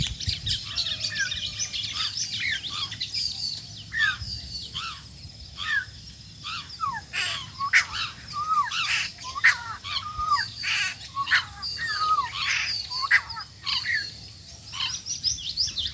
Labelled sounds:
White-browed Crake (Poliolimnas cinereus)
- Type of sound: alarm call, call
- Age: adult
- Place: East Point, Darwin Municipality, Northern Territory, Australia
- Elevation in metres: 20
- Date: 2021-11-25 17:32
- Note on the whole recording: alarm call